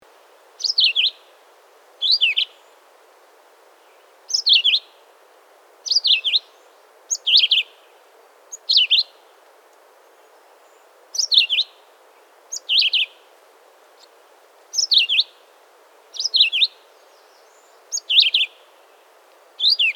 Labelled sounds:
Philadelphia Vireo (Vireo philadelphicus)
- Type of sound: song
- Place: East Inlet Road, Coos Co., New Hampshire, United States
- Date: 2008-06-25 07:47